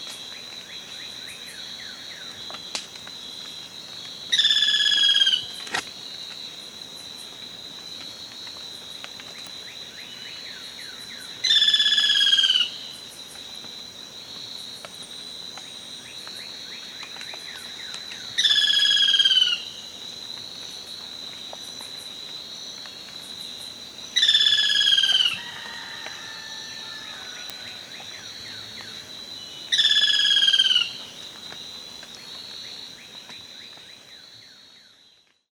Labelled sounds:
Chestnut-crowned Foliage-gleaner (Automolus rufipileatus)
- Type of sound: song